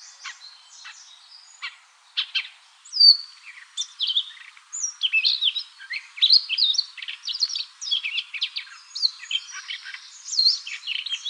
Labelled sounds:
Siberian Rubythroat (Calliope calliope)